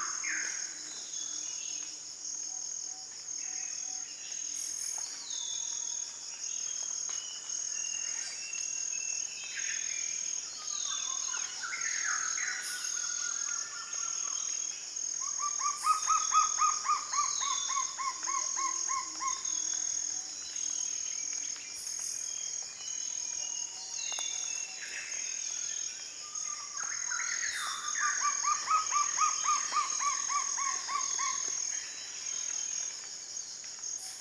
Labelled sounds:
Diard's Trogon (Harpactes diardii)
- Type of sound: song